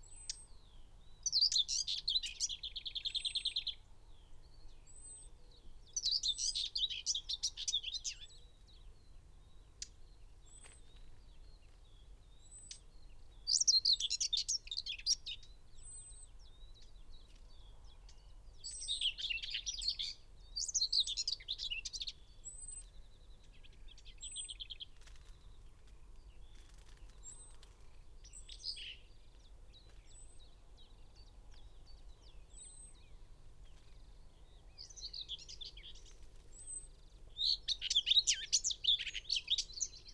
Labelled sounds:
Common Whitethroat (Curruca communis)
- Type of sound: song